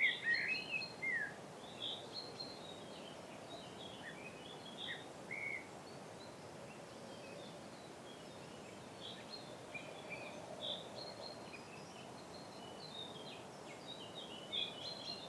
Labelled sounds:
Common Chaffinch (Fringilla coelebs)
- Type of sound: call